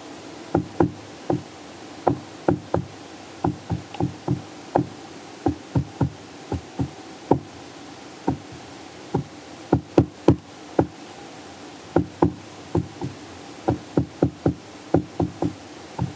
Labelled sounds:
Black Woodpecker (Dryocopus martius)
- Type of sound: drumming